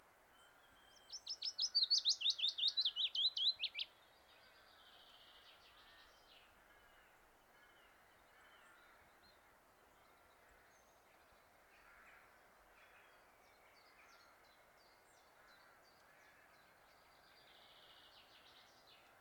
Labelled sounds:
Willow Warbler (Phylloscopus trochilus)
- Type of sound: song
- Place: BTO Nunnery Lakes, Thetford, Norfolk, United Kingdom
- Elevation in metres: 20
- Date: 2017-03-28 09:11